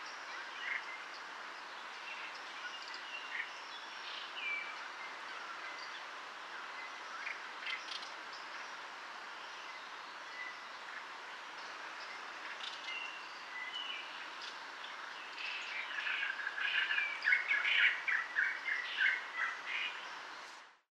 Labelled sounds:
Placid Greenbul (Phyllastrephus placidus)